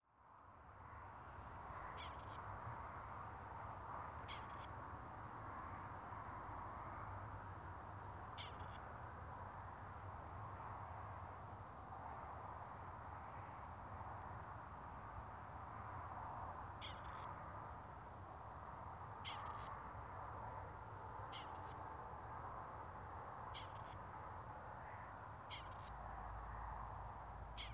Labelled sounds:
Grey Partridge (Perdix perdix)
- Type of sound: song
- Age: adult
- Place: Ludwigsburg (near Eberdingen), Stuttgart, Baden-Württemberg, Germany
- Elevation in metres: 320
- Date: 2023-04-04 21:04
- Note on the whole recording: Schönbühlhof: Feldflur 2 Re-BW-261 / SNW_45 (MsB-Re). Songster competing with traffic noise of national road B10. Recording set Monitoring seltener Brutvögel - Rebhuhn Perdix perdix